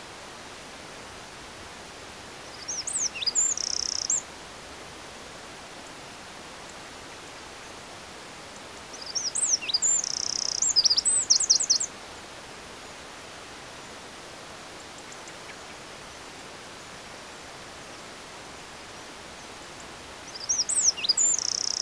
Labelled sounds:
Eurasian Wren (Troglodytes troglodytes)
- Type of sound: song
- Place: Estaca de Bares, A Coruña, Galicia, Spain
- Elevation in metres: 30
- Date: 2020-10-12 12:00
- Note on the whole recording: Zona con cobertura densa de helechos y otros arbustos en las inmediaciones del cabo